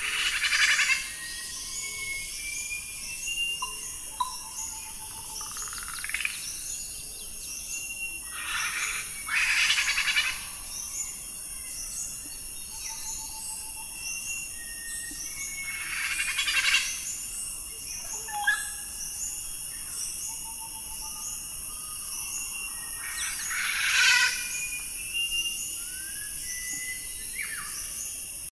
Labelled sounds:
Malayan Black Magpie (Platysmurus leucopterus)